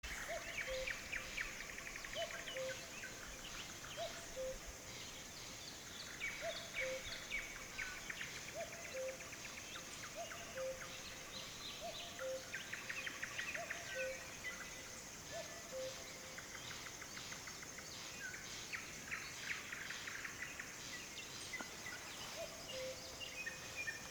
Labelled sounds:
Common Cuckoo (Cuculus canorus)
- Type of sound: song
- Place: Kilemarskiy Rayon, Mari El Republic, Russian Federation
- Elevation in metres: 90
- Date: 2018-05-17 02:30